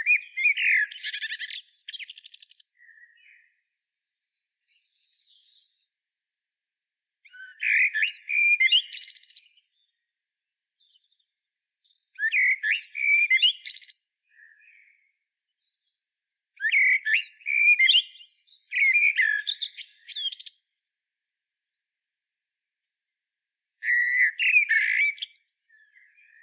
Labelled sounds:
Common Blackbird (Turdus merula)
- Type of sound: song